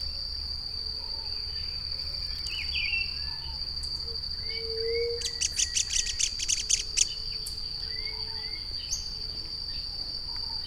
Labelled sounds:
Yellow-olive Flatbill (Tolmomyias sulphurescens)
- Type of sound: song